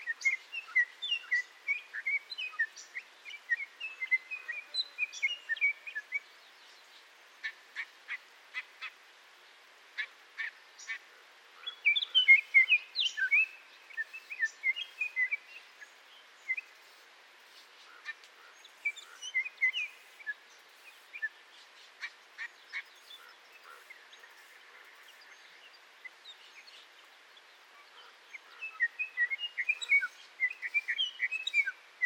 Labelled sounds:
Scott's Oriole (Icterus parisorum)
- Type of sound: subsong